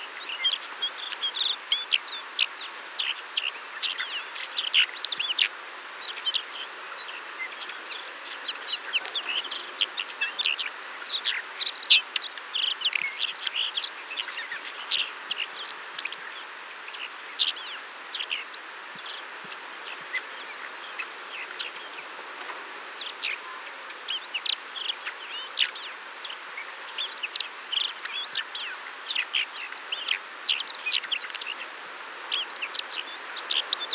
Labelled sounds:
Alpine Accentor (Prunella collaris)